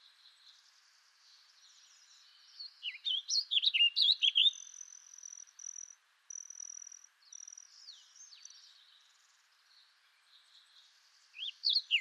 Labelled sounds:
Warbling Vireo (Vireo gilvus)